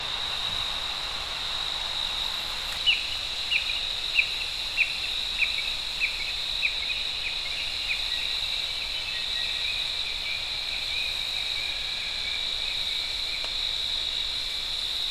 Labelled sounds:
Strong-billed Woodcreeper (Xiphocolaptes promeropirhynchus)
- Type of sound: song
- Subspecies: emigrans
- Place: Lagos de Montebello, Chiapas, Mexico
- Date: 2003-04-11 18:00
- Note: ID certainty 100%. (Archiv. tape 164 side B track 8 seq. A)